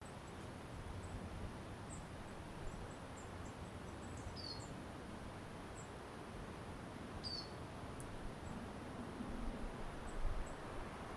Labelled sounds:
Coal Tit (Periparus ater)
- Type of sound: call
- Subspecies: britannicus
- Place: Great Britain (near Aberbeeg), Blaenau Gwent, Wales, United Kingdom
- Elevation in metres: 320
- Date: 2020-10-22 10:45
- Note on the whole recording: Birds moving through conifer plantation